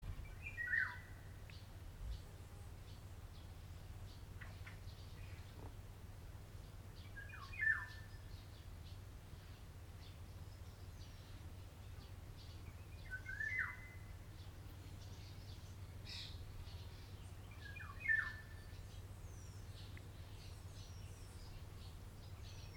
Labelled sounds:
Eurasian Golden Oriole (Oriolus oriolus)
- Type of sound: song
- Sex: male
- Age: adult
- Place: Eğirdir, Eğirdir, Isparta, Turkey
- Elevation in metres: 900
- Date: 2021-07-17 09:40